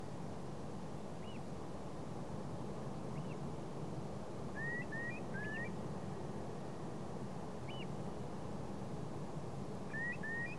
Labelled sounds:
Eurasian Curlew (Numenius arquata)
- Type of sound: nocturnal flight call
- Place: Ballyvoge, Cork, County Cork, Ireland
- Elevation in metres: 50
- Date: 2022-03-24 03:00